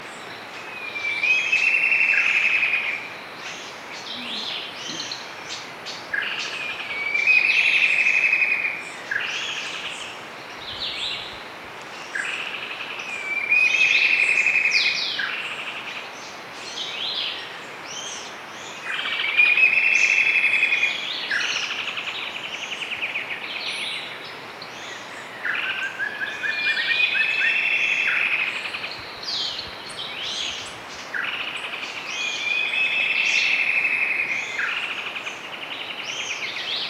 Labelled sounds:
Curve-billed Scythebill (Campylorhamphus procurvoides)
- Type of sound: song
- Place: Lower escalera, Bolivar 200 -, Venezuela
- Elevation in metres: 1000
- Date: 2002-08-02 10:00